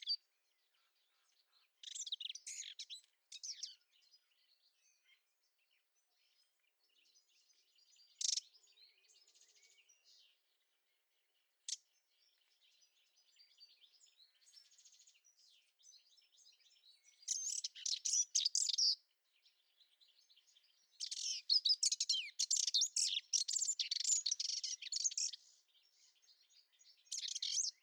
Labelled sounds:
Moltoni's Warbler (Curruca subalpina)